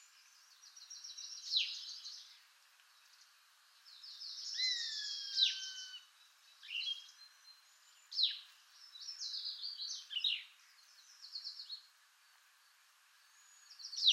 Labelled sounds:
Plumbeous Vireo (Vireo plumbeus)
- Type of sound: song